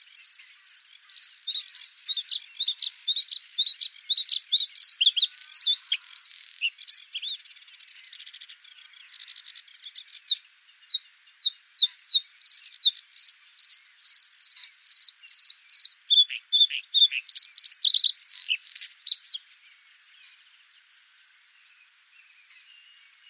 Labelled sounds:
Bluethroat (Luscinia svecica)
- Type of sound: song